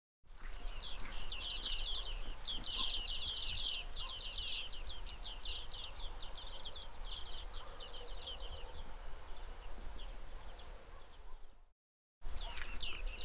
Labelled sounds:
Bearded Reedling (Panurus biarmicus)
- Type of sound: flight call
- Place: Działdowo, działdowski, Warmińsko-Mazurskie, Poland
- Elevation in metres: 150
- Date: 2020-10-24 10:00